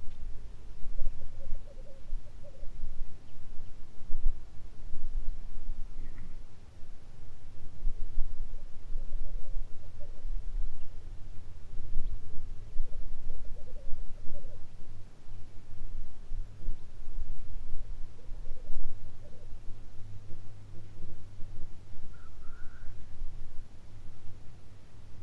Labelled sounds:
Black Grouse (Lyrurus tetrix)